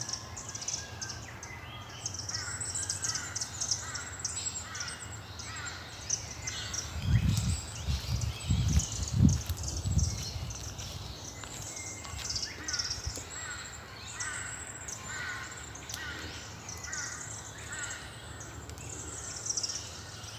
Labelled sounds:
Variegated Fairywren (Malurus lamberti)
- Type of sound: song